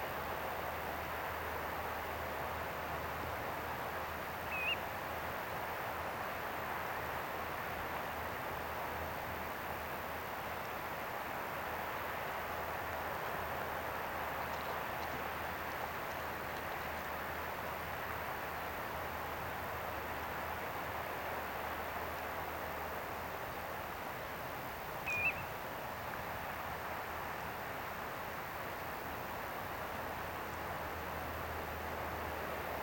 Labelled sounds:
Common Ringed Plover (Charadrius hiaticula)